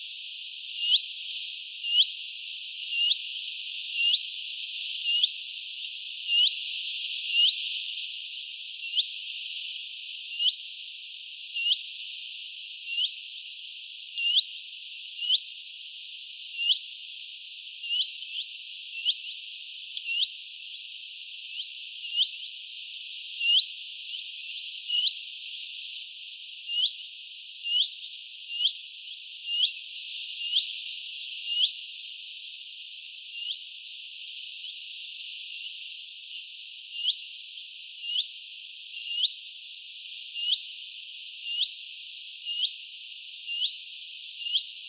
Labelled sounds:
Willow Warbler (Phylloscopus trochilus)
- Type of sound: call
- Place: La Palme, Aude, Languedoc-Roussillon, France
- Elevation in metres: 30
- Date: 2014-05-01 09:00